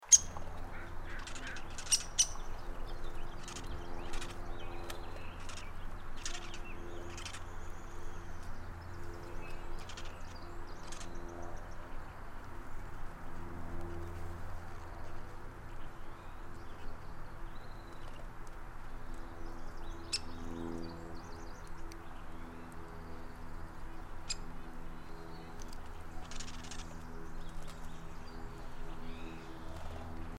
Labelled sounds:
Downy Woodpecker (Dryobates pubescens)
- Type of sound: call
- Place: Swan Lake, Victoria, Vancouver Island, BC, Canada
- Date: 2013-03-23 11:42
- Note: close interactions between 3 individuals Recorded on a Marantz PMD661 recorder using a Sennheiser ME66 microphone